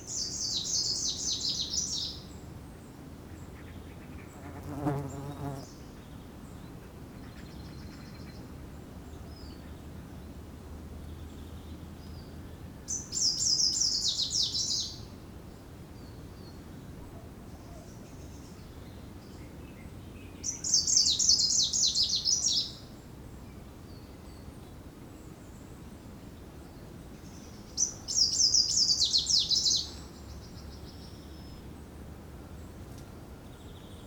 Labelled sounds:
Greenish Warbler (Phylloscopus trochiloides)
- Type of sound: song